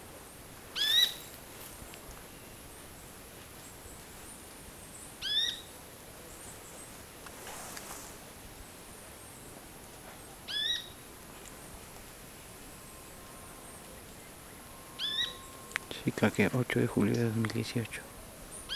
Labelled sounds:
Rufous Spinetail (Synallaxis unirufa)
- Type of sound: call